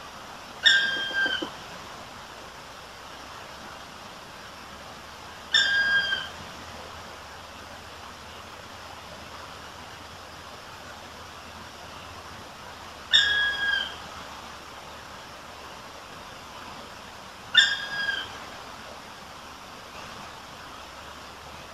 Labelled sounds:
Black Woodpecker (Dryocopus martius)